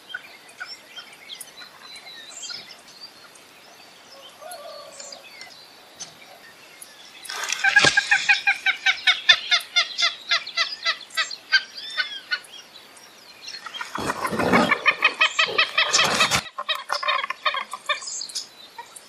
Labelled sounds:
Common Gallinule (Gallinula galeata)
- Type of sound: song
- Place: Sítio Pau Preto, Potengi-CE, Ceará, Brazil
- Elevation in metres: 550
- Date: 2019-01-07 6:13